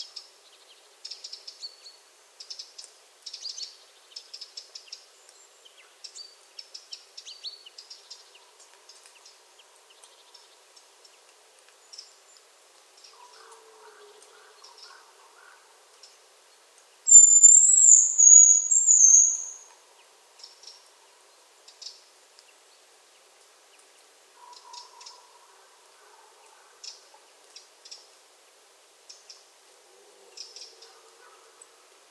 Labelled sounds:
Hazel Grouse (Tetrastes bonasia)
- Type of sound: song